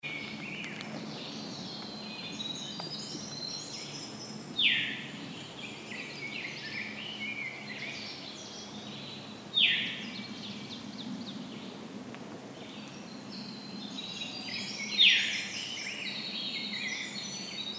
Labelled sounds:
Veery (Catharus fuscescens)
- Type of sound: alarm call
- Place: Caroline (near Brooktondale), Tompkins County, New York, United States
- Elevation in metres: 460
- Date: 2019-06-07 09:30